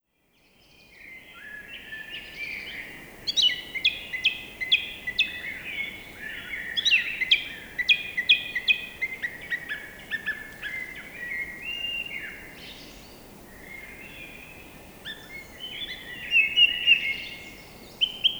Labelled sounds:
Song Thrush (Turdus philomelos)
- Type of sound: song
- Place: Gemeinde Düns (near Düns), Feldkirch District, Vorarlberg, Austria
- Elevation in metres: 650
- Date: 2024-03-09 18:15
- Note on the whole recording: at dusk, spruce-fir-forest